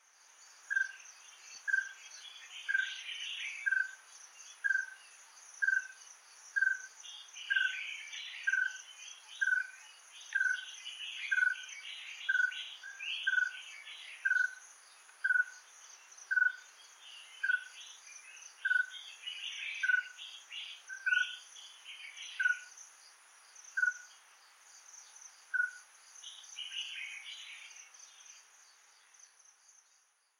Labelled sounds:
Yellow-fronted Tinkerbird (Pogoniulus chrysoconus)
- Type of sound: song
- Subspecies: chrysoconus
- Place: Diembéring (dunes), Oussouye, Casamance, Senegal
- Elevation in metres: 5
- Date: 2016-10-14 07:00
- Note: Missed the first couple of notes of this series